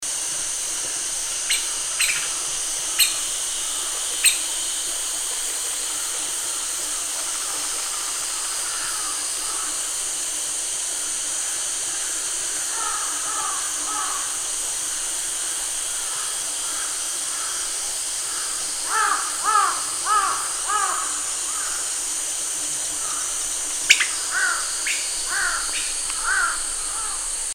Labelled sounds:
Okinawa Woodpecker (Dendrocopos noguchii)
- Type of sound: flight call, song
- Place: Oku area, Kunigami, Okinawa Prefecture, Japan
- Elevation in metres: 190
- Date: 2013-06-13 08:46
- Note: Calls whilst perched, then at about 0:24 sec, as the bird took off and flew off